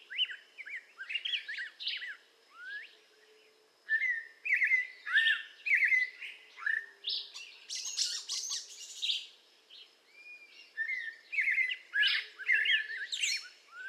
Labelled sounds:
Rufous-backed Thrush (Turdus rufopalliatus)
- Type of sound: song